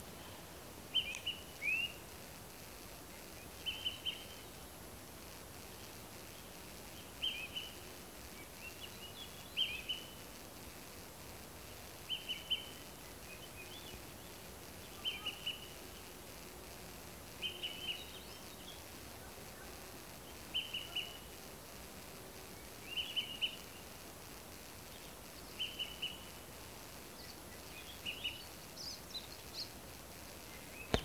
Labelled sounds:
Olive-sided Flycatcher (Contopus cooperi)
- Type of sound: call
- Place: Mount Hood, Hood River County, Oregon, United States
- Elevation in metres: 1400
- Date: 2017-06-18 18:47
- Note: "pip-pip-pip" call - natural vocalization from a bird at the top of a large conifer on the southeast slope of Mount Hood